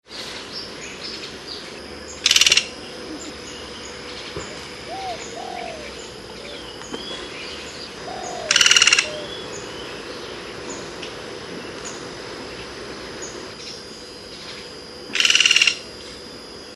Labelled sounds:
Common Flameback (Dinopium javanense)
- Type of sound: Call
- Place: Singapore Botanic Gardens, Singapore
- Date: 2009-07-07